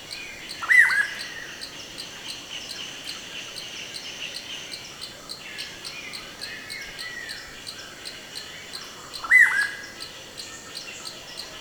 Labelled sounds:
Bar-bellied Pitta (Hydrornis elliotii)
- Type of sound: song